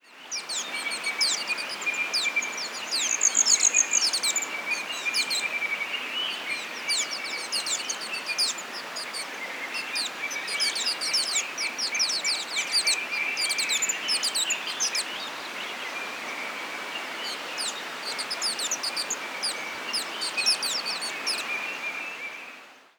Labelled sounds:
Reunion Grey White-eye (Zosterops borbonicus)
- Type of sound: call
- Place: Roche Merveilleuse, Cilaos, Reunion Island, France
- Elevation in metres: 1400
- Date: 2017-09-28 15:35
- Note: Same birds as XC462863